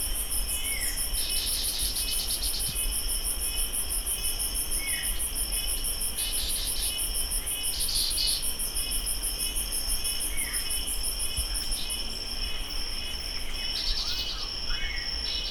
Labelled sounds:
Chestnut-bellied Euphonia (Euphonia pectoralis)
- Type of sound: call
- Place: Parque Nacional Iguazu: Sendero Macuco, Argentina
- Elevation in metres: 190
- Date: 2022-12-06 09:05
- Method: in the hand
- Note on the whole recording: Individuo vocalizando en dosel de la selva. Bird calling in the jungle canopy